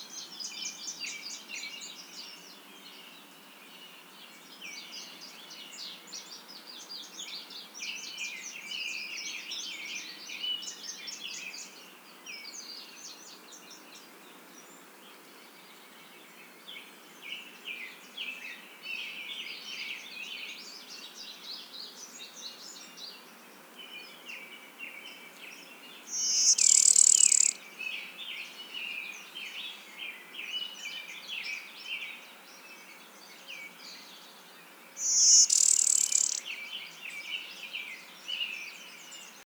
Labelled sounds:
Blue-winged Warbler (Vermivora cyanoptera)
- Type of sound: song